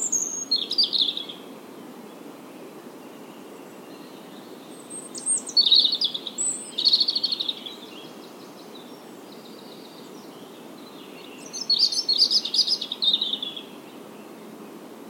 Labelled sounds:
European Robin (Erithacus rubecula)
- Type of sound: song